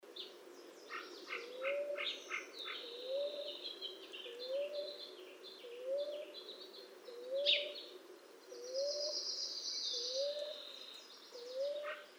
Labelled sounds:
Common Ground Dove (Columbina passerina)
- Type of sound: song
- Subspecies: pallescens
- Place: San Bernardino National Wildlife Refuge, Cochise County, Arizona, United States
- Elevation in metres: 1100
- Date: 2015-05-10 09:03
- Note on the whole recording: singing from the canopy of a tall cottonwood, 15-20m up; quality best the last third of the recording; Individual no 2 recorded today